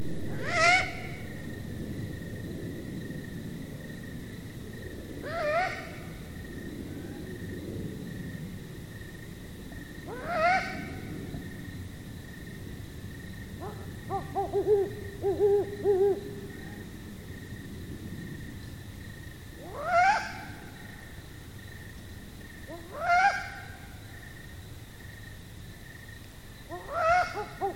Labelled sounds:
Great Horned Owl (Bubo virginianus)
- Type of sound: call
- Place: Big Santa Anita Canyon, San Gabriel Mountains, Los Angeles County, California, United States
- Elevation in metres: 600
- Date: 2012-11-28 19:35